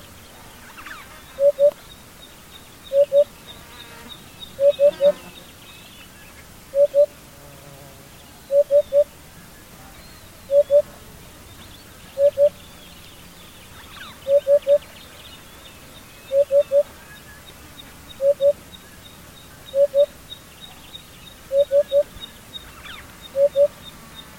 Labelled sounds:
African Hoopoe (Upupa africana)
- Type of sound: call